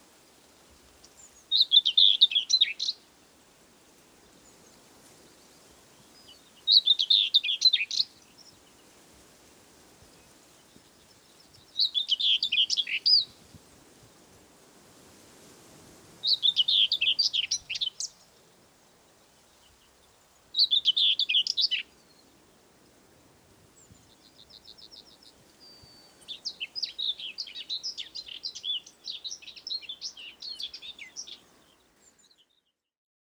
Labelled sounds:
Common Whitethroat (Curruca communis)
- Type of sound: song